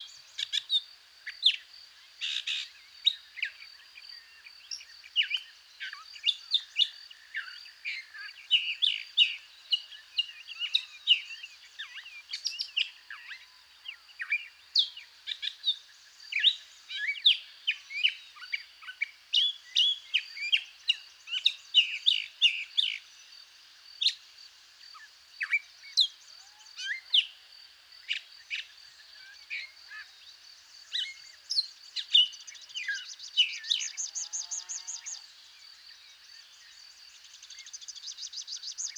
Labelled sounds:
Ocellated Thrasher (Toxostoma ocellatum)
- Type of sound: song
- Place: San Pablo Etla, Oaxaca, Mexico
- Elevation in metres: 1700
- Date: 2021-06-04 08:30